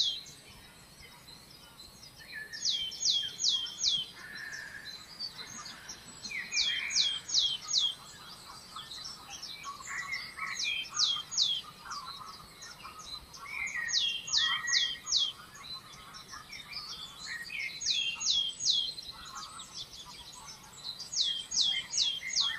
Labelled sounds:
Willow Tit (Poecile montanus)
- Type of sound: song